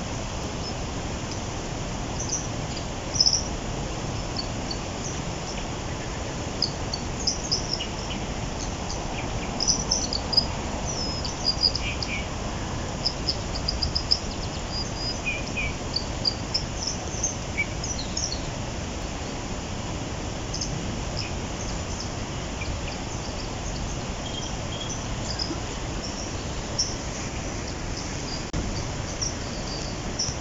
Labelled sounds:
White-throated Dipper (Cinclus cinclus)
- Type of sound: song